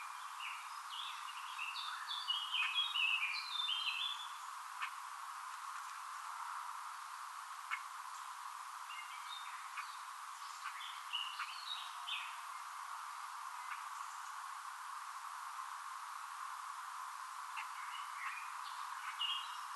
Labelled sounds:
Eurasian Blackcap (Sylvia atricapilla)
- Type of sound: song